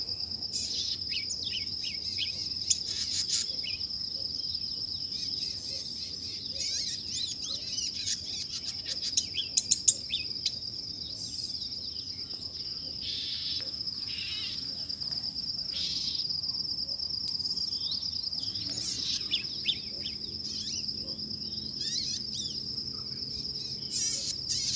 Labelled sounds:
Golden-headed Cisticola (Cisticola exilis)
- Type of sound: song
- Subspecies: alexandrae
- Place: Leanyer, City of Darwin, Northern Territory, Australia
- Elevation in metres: 10
- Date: 2021-11-13 07:41